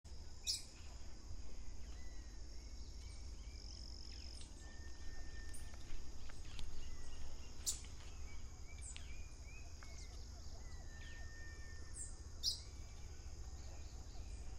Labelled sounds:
White-naped Seedeater (Sporophila fringilloides)
- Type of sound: call
- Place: Inírida, Guainía, Colombia
- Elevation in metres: 110
- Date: 2017-02-15 06:30
- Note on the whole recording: Same individual as in XC357435 and XC358261; "spit" and twittering calls as the bird (a male) fed just above the ground (c. 75 cm) opening various seedpods of grasses